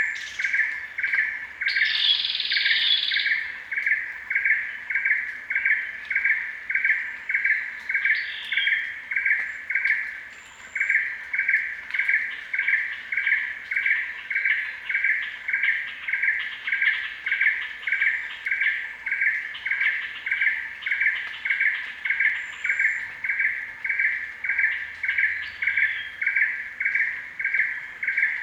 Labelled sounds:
Blue-eared Barbet (Psilopogon duvaucelii)
- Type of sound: song